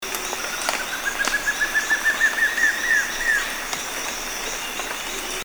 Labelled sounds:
Greyish Mourner (Rhytipterna simplex)
- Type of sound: canto
- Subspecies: frederici
- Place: Abunã - Transecto 10 - MD, Porto Velho-RO, Rondônia, Brazil
- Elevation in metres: 105
- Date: 2015-11-03 06:10
- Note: habitat:Amazônia - Campinarana; recorder:Sony PCM-M10; microphone:Sennheiser ME-066; volume setting:7.; weather:Nublado